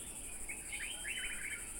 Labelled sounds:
Common Bulbul (Pycnonotus barbatus)
- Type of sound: song
- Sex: male
- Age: adult
- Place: Mbam et Djerem National Park, WCS headquarters, Cameroon
- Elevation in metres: 850
- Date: 2019-03-13 06:00
- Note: Several males heard and seen on woodland savanna especially on the top of the trees